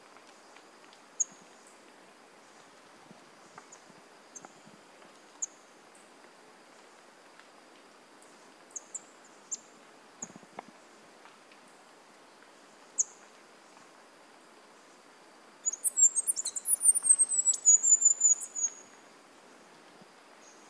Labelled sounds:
Golden-eyed Flowerpiercer (Diglossa glauca)